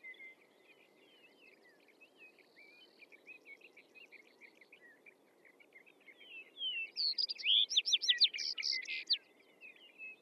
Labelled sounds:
Vesper Sparrow (Pooecetes gramineus)
- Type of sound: song